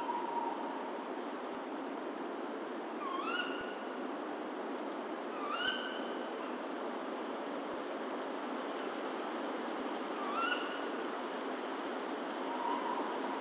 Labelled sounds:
Tawny Owl (Strix aluco)
- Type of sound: call